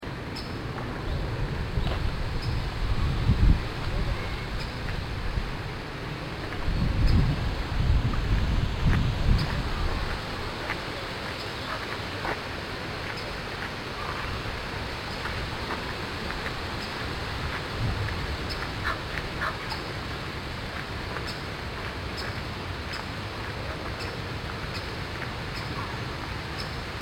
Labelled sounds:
Great Spotted Woodpecker (Dendrocopos major)
- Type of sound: call
- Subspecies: pinetorum
- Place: Amsterdam, Amsterdam, Noord-Holland, Netherlands
- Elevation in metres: 0
- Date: 2018-05-29 09:00
- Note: A bird calling from trees next to a lake